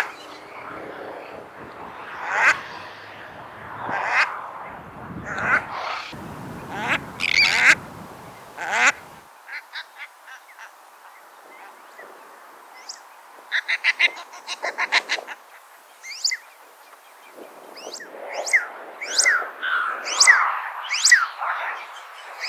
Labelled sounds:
Common Shelduck (Tadorna tadorna)